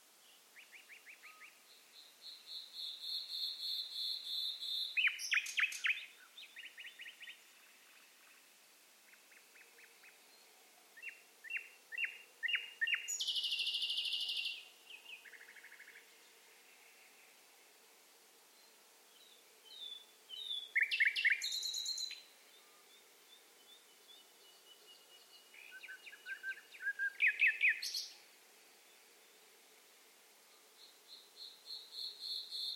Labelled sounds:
Common Nightingale (Luscinia megarhynchos)
- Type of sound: song